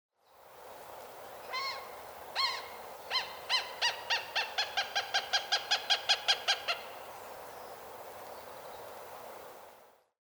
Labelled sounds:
Cooper's Hawk (Accipiter cooperii)
- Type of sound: call
- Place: by bridge on Bridge Road, Tubac, Arizona, United States
- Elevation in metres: 950
- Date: 2012-02-18 11:47